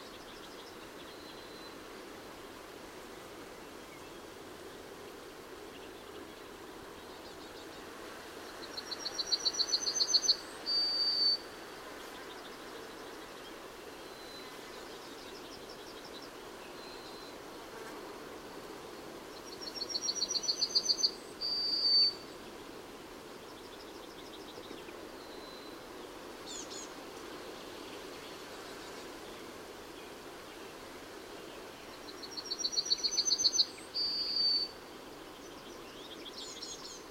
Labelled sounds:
Yellowhammer (Emberiza citrinella)
- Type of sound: song